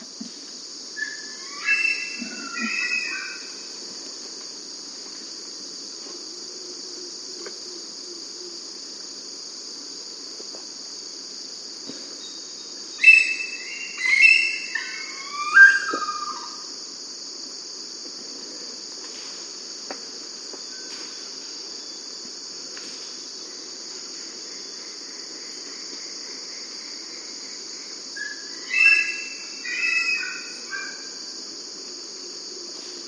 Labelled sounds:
Dusky Megapode (Megapodius freycinet)
- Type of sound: call
- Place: Primary hill forest, East Morotai, Morotai Island, North Maluku, Indonesia
- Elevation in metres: 450
- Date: 2017-07-13 11:30